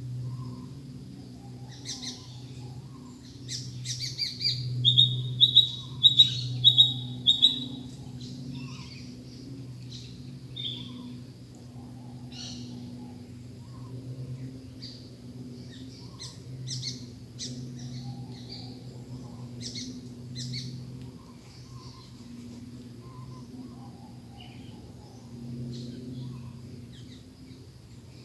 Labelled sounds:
White-throated Honeyeater (Melithreptus albogularis)
- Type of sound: song